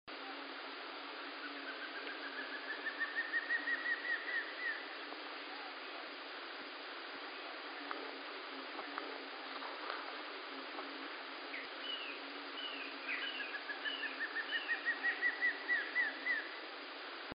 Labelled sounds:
Greyish Mourner (Rhytipterna simplex)
- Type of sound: call
- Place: Floresta Ombrófila de Transição, Mata da Água Fria, Guaraí, Tocantins, Brazil
- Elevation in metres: 280
- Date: 2014-03-17 07:30